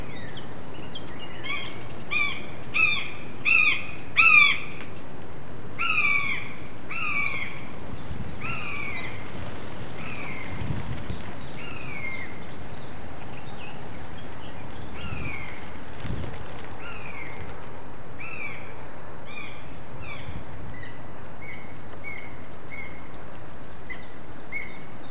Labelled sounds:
Common Buzzard (Buteo buteo)
- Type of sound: call, courtship/copulation calls (?)
- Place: Ireland (near Buttevant), Cork, County Cork, Ireland
- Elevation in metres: 90
- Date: 2021-04-12 10:00